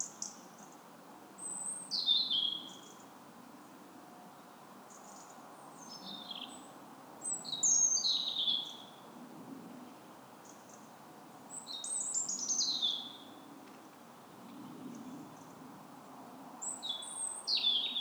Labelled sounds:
European Robin (Erithacus rubecula)
- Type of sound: dawn song, song
- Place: Gaaden (near Gaaden bei Mödling), Mödling, Niederösterreich, Austria
- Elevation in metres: 320
- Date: 2023-11-01 05:30